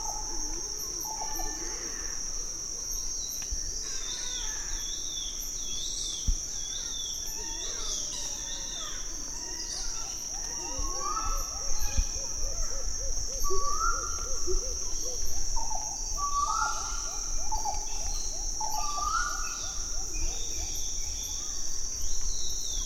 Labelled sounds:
Lesser Coucal (Centropus bengalensis)
- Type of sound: song